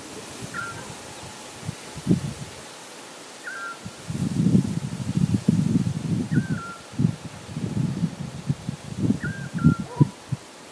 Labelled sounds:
Eurasian Scops Owl (Otus scops)